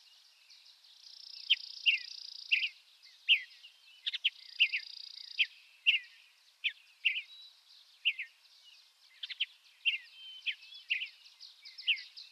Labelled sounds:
Western Bluebird (Sialia mexicana)
- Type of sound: dawn song